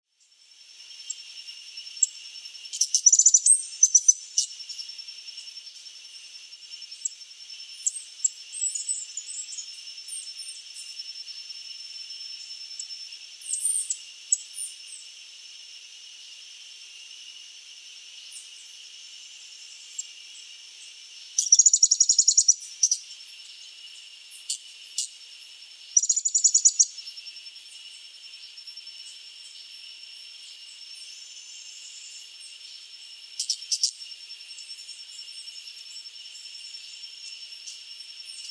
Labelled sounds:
Andean Emerald (Uranomitra franciae)
- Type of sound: call
- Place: Reserva Las Tangaras, Mindo, Pichincha, Ecuador
- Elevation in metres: 1400
- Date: 2013-12-11 13:54
- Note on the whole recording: Agonistic behavior between two individuals. Habitat: feeder, riparian, secondary forest